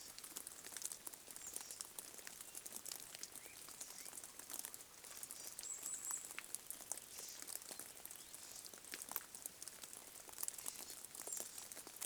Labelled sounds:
Coal Tit (Periparus ater)
- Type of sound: call